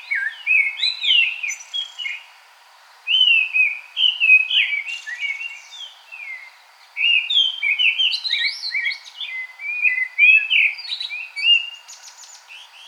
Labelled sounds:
Grey-winged Blackbird (Turdus boulboul)
- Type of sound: dawn song